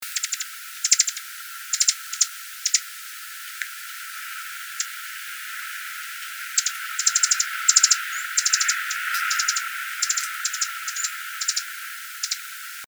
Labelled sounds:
Peruvian Sheartail (Thaumastura cora)
- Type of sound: call
- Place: Valle de Chaca, XV Region, Chile
- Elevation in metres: 220
- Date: 2022-04-18 11:00